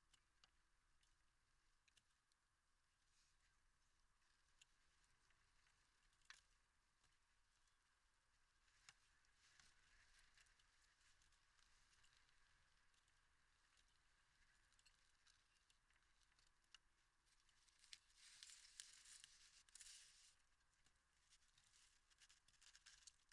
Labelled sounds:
Audubon's Warbler (Setophaga auduboni)
- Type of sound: call